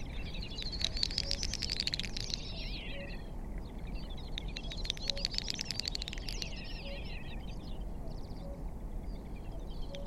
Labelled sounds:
Great Snipe (Gallinago media)